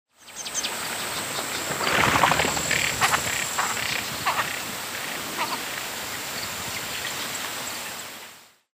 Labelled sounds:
Cinnamon Teal (Spatula cyanoptera)
- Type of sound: flight call
- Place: west end of Pound Road, Niland, Imperial County, California, United States
- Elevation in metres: -70
- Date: 2015-04-27 17:02